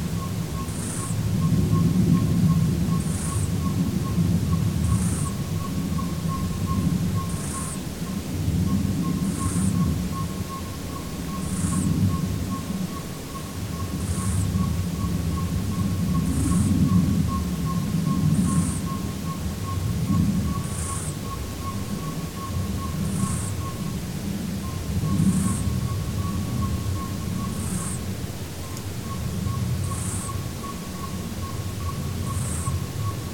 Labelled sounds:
Northern Saw-whet Owl (Aegolius acadicus)